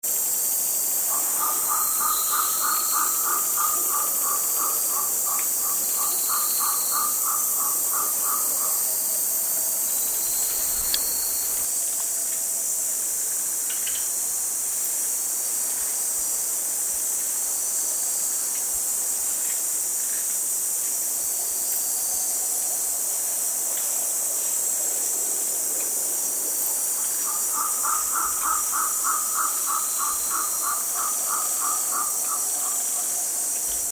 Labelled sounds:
Madagascar Ibis (Lophotibis cristata)
- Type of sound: call
- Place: Chez Arol, Masoala NP, Madagascar
- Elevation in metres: 200
- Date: 2013-12-06 17:30
- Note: Unseen bird just after dusk